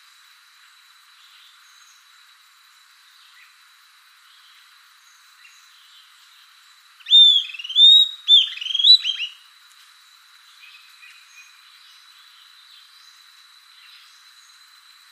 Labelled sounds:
Southern Antpipit (Corythopis delalandi)
- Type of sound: song